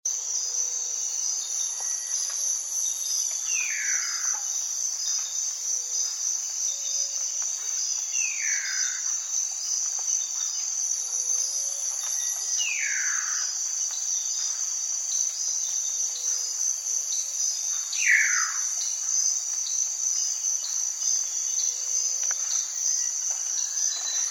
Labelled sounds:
Fulvous Antshrike (Frederickena fulva)
- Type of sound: call
- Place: Sacha Lodge, Sucumbios, Ecuador
- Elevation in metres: 250
- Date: 2010-02-17 06:25